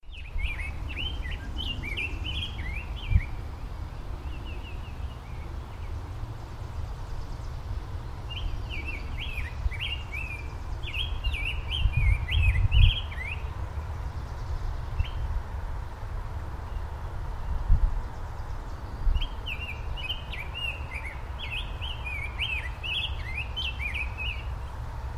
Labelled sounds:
Rose-breasted Grosbeak (Pheucticus ludovicianus)
- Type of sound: song
- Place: Châteauguay, Canada
- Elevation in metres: 30
- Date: 2015-05-18 10:00